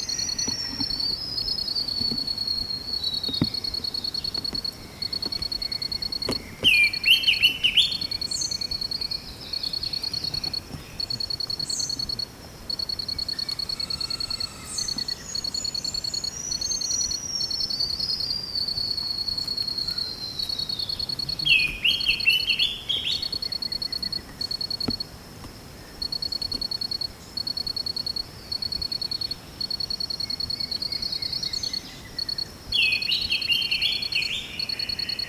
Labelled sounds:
Greenish Schiffornis (Schiffornis virescens)
- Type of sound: song